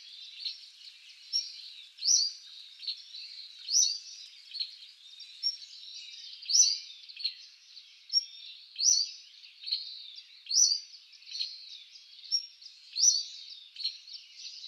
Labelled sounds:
Cordilleran Flycatcher (Empidonax occidentalis)
- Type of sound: dawn song